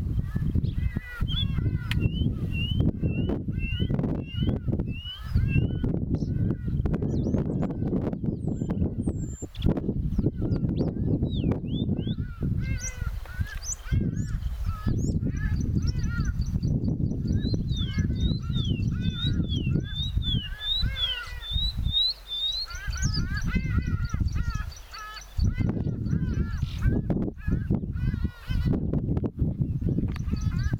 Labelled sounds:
Kalahari Scrub Robin (Cercotrichas paena)
- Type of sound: call